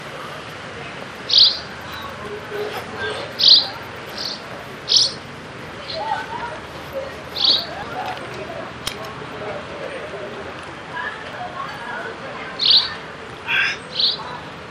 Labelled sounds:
Southern Rough-winged Swallow (Stelgidopteryx ruficollis)
- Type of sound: song
- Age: adult
- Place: Setor Samambaia, mata seca, perto da UFG-Agronomia, Goiânia-Goiás, Brazil
- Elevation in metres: 750
- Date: 2019-11-18 12:25
- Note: Ave muito similar a uma andorinha do campo (Progne tapera) ou mesmo uma Andorinha grande de casa (Progne chalybea)